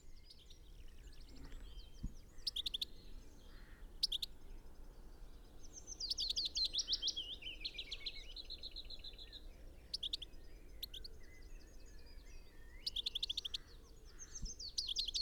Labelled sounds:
European Goldfinch (Carduelis carduelis)
- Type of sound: call, flight call, song
- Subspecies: carduelis
- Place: Ryedale District, (near West Lutton), North Yorkshire, England, United Kingdom
- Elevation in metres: 100
- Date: 2019-05-01 07:48